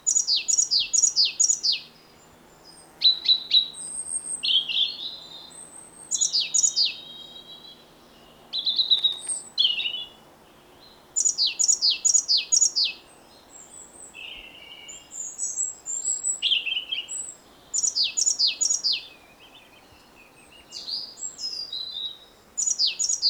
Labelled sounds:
African Blue Tit (Cyanistes teneriffae)
- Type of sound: song